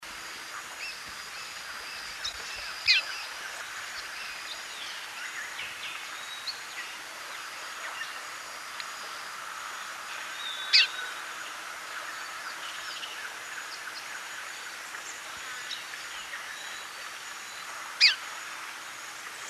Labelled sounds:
Crimson-fronted Cardinal (Paroaria baeri)
- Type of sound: call
- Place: Barreira do Campo, Rio Araguaia, Santana do Araguaia, Pará, Brazil
- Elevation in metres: 170
- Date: 2004-04-28 9:20
- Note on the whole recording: DCB 470-18